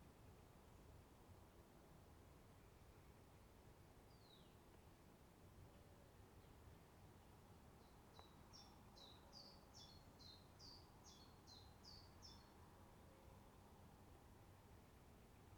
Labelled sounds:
Common Chiffchaff (Phylloscopus collybita)